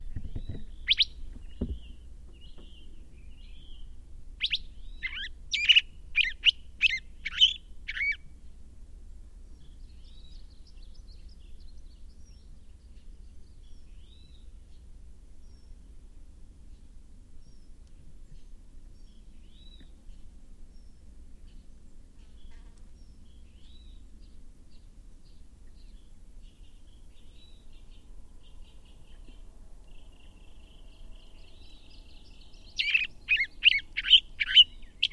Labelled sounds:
Curve-billed Thrasher (Toxostoma curvirostre)
- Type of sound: call, song
- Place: General Bravo, Nuevo León, Mexico
- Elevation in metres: 260
- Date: 2017-07-17 11:00